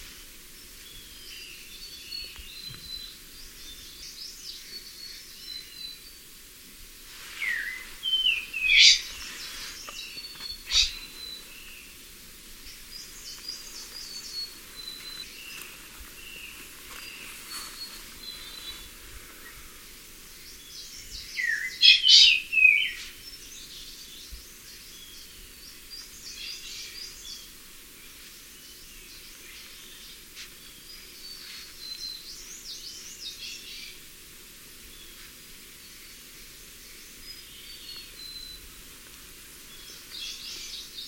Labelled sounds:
Golden Pheasant (Chrysolophus pictus)
- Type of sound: call